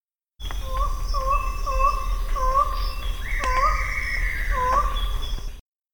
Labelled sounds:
Slaty-backed Forest Falcon (Micrastur mirandollei)
- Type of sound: song
- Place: BDFFP, Amazonas state, Brazil
- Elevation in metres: 110